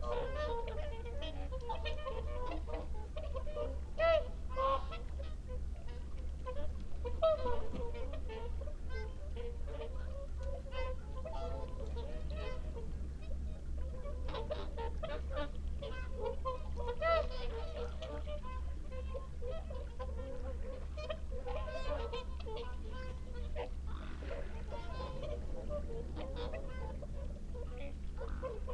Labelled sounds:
Whooper Swan (Cygnus cygnus)